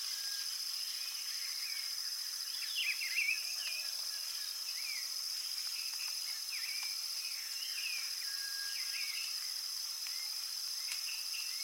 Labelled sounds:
Rufous-browed Peppershrike (Cyclarhis gujanensis)
- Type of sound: song